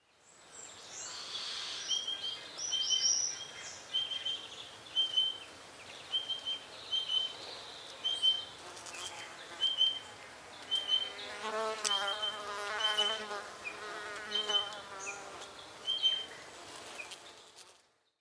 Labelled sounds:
Spotted Pardalote (Pardalotus punctatus)
- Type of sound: call
- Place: Barren Grounds, New South Wales, Australia
- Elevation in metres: 600
- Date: 2013-11-09 08:30